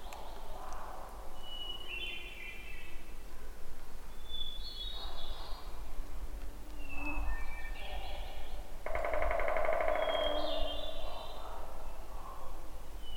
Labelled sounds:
American Three-toed Woodpecker (Picoides dorsalis)
- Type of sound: drumming